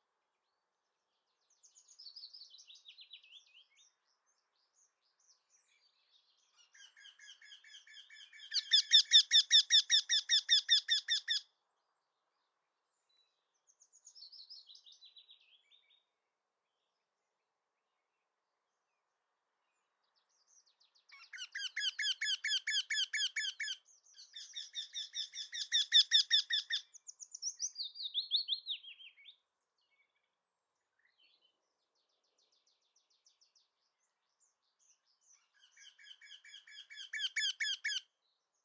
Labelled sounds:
Eurasian Wryneck (Jynx torquilla)